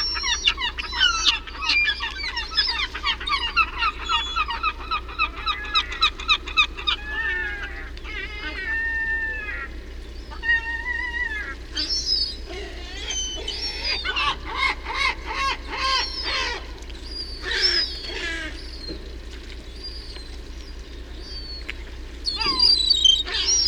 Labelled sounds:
European Herring Gull (Larus argentatus)
- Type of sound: song